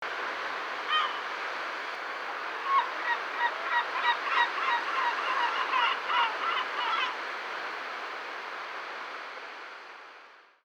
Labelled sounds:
Yellow-legged Gull (Larus michahellis)
- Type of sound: call
- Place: L'Île-Rousse, Corsica, France
- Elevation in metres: 10
- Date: 2018-04-13 11:20